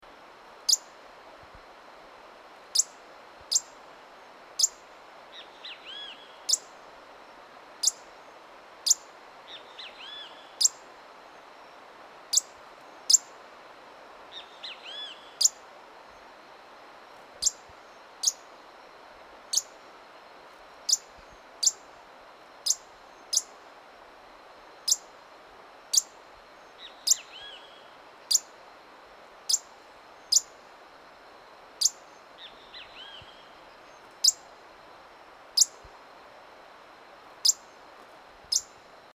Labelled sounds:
Yellow-lored Tody-Flycatcher (Todirostrum poliocephalum)
- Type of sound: call
- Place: Reserva Feliciano Miguel Abdala, Brazil
- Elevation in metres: 400
- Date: 2015-08-11 16:30